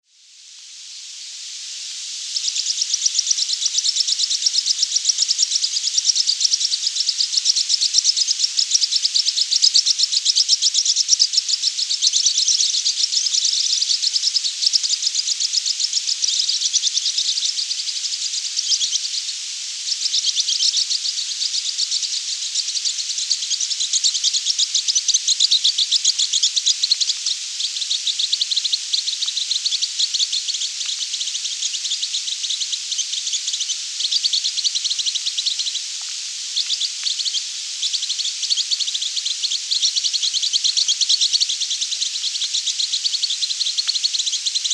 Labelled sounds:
Plain-mantled Tit-Spinetail (Leptasthenura aegithaloides)
- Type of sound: song
- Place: Quebrada de Paposo, Antofagasta, II Region, Chile
- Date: 2001-07-23